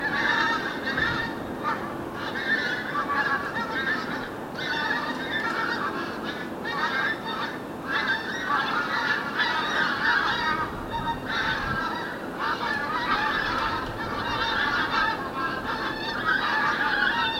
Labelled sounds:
Pink-footed Goose (Anser brachyrhynchus)
- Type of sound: call, flight call, nocturnal flight call
- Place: Filey, North Yorkshire, England, United Kingdom
- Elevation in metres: 40
- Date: 2020-12-08 17:30
- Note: Short excerpt from a skein which took over seven minutes to pass over my rooftop here in the middle of Filey town